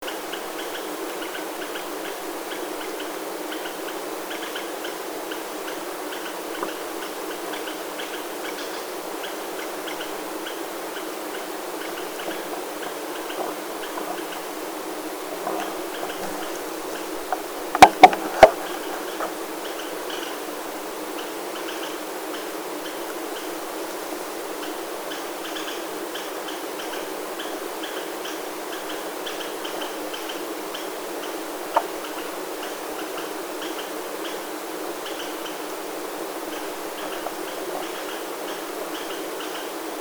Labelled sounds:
Saffron Toucanet (Pteroglossus bailloni)
- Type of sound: song
- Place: Monte Alegre, Telêmaco Borba, Paraná, Brazil
- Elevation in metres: 850
- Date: 2014-07-18 07:00
- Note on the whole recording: FCF01370 - Fonoteca Casa da Floresta